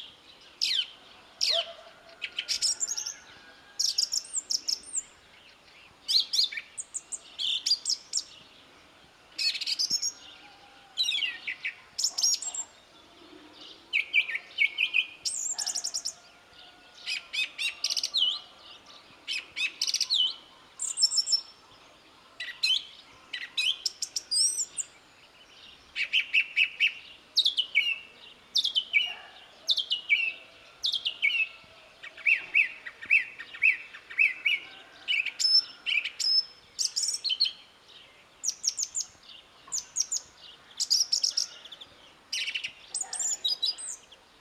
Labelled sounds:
Song Thrush (Turdus philomelos)
- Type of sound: song